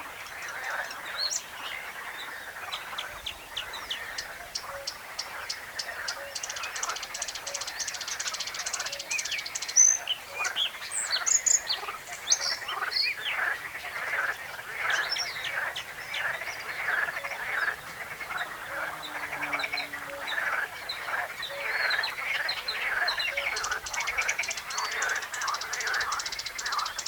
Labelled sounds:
Bluethroat (Luscinia svecica)
- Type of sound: song